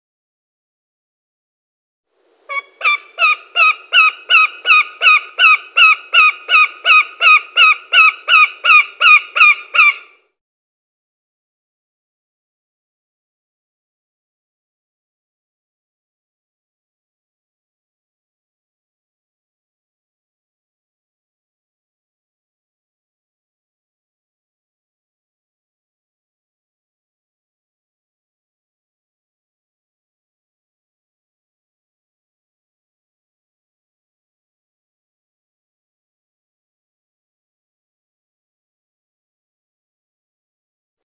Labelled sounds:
Northern Goshawk (Accipiter gentilis)
- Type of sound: alarm call
- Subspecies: laingi
- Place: Skeena-Queen Charlotte E (near Queen Charlotte), Skeena-Queen Charlotte, British Columbia, Canada
- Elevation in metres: 100
- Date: 1996-06-22 13:00
- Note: recorded at nest site using parabolic microphone